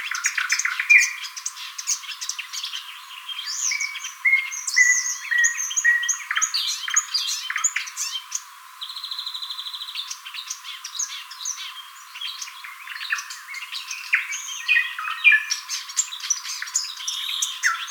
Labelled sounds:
Marsh Warbler (Acrocephalus palustris)